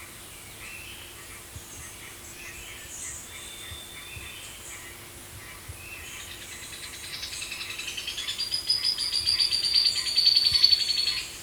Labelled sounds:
Buff-fronted Foliage-gleaner (Dendroma rufa)
- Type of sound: song